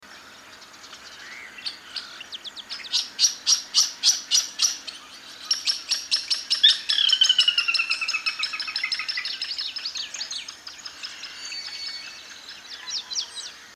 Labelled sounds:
Northern Jacana (Jacana spinosa)
- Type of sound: flight call
- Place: Laguna Zapotlán, Jalisco, Mexico
- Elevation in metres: 1500
- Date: 2015-04-07 08:31